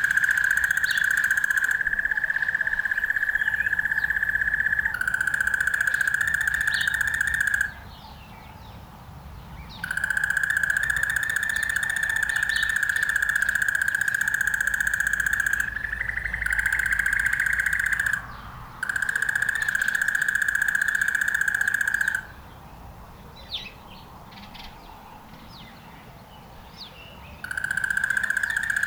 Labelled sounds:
Crested Barbet (Trachyphonus vaillantii)
- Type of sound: call